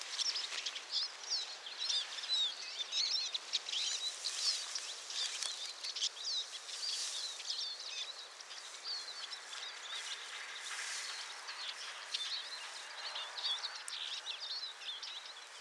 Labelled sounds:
Eurasian Siskin (Spinus spinus)
- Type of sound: call, flight call, song
- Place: Moisson, Yvelines, Île-de-France, France
- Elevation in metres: 30
- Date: 2020-03-14 07:30